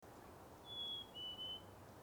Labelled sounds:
Black-capped Chickadee (Poecile atricapillus)
- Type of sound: song
- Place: Lafayette, Boulder, Colorado, United States
- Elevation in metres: 1600
- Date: 2014-01-24 00:00